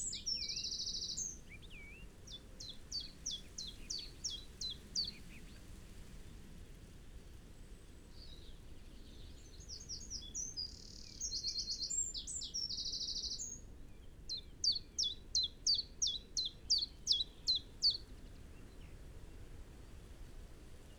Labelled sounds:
Common Chiffchaff (Phylloscopus collybita)
- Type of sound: song